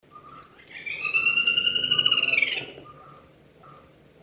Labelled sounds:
Black-rumped Flameback (Dinopium benghalense)
- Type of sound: call
- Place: Vorcotto, Sanguem, South Goa, Goa, India
- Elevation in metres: 10
- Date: 2014-08-14 06:00